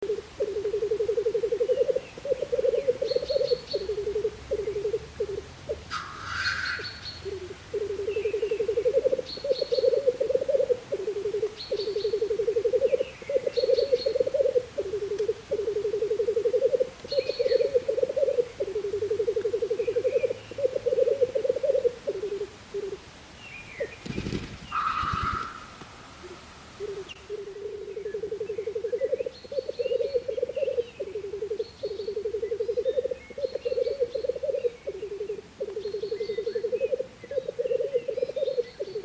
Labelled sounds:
Black Grouse (Lyrurus tetrix)
- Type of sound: display
- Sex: male
- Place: Gumbachi Village, Grodna District, Hrodna Province, Belarus
- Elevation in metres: 110
- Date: 2014-04-06